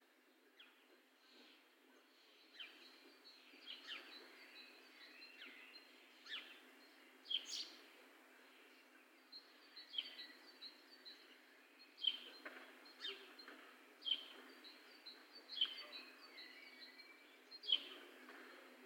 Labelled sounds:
House Sparrow (Passer domesticus)
- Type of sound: call
- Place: Bobingen / Schwettinger -in Bayern, Germany
- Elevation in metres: 516
- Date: 2021-05-13